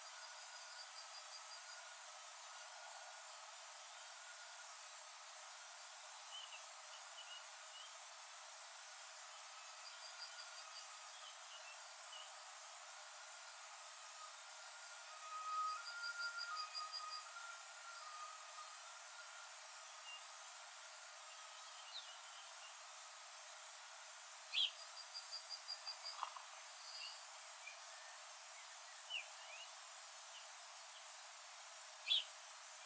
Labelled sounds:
Eurasian Tree Sparrow (Passer montanus)